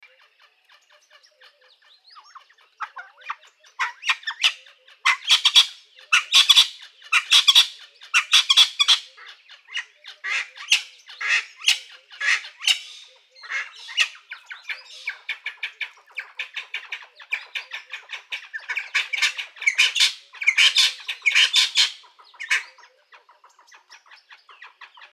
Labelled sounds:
Natal Spurfowl (Pternistis natalensis)
- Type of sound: call
- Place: Mmabolela Reserve, Limpopo, South Africa
- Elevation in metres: 750
- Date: 2014-11-28 05:45
- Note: Recorded in gallery forest along a dry river bed on the Limpopo River. This is part of a 17 hour long recording session where the mics were left in the river bed and I was about 5-10km at the homestead in the reserve. This section is about 13 hours into the recording. Many thanks to Jacques Girard for identification!